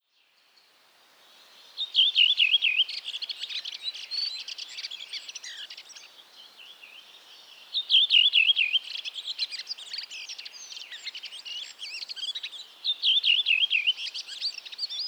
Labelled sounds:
Redwing (Turdus iliacus)
- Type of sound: song
- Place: Palupõhja, Puhja Parish, Tartu maakond, Estonia
- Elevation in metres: 40
- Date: 2021-06-16 06:30